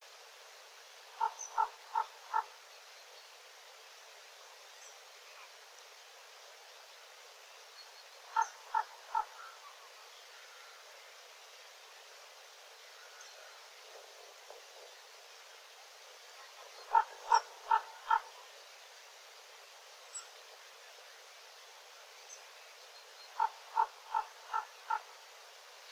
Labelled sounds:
Northern Raven (Corvus corax)
- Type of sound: call
- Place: Westbroek, De Bilt, Utrecht, Netherlands
- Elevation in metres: 0
- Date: 2016-10-25 12:30